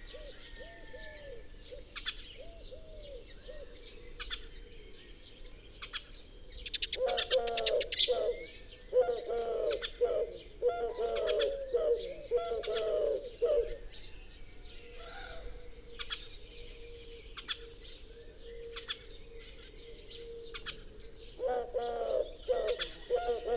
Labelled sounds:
Eurasian Tree Sparrow (Passer montanus)
- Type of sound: song